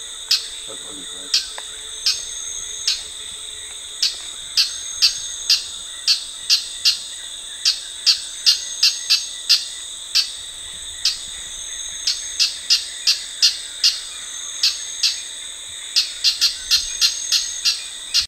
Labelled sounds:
Olive Sunbird (Cyanomitra olivacea)
- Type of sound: call